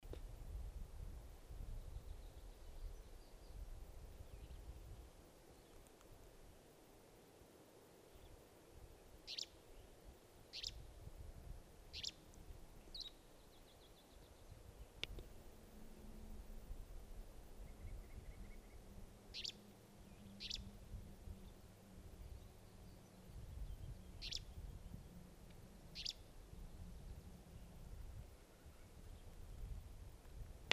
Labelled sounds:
American Dusky Flycatcher (Empidonax oberholseri)
- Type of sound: call, song
- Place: Show Low, Navajo County, Arizona, United States
- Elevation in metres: 2100
- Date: 2016-04-27 06:30